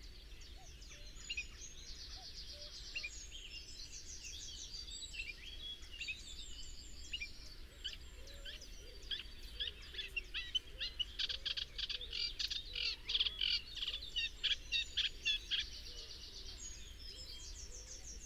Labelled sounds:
Eurasian Reed Warbler (Acrocephalus scirpaceus)
- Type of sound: song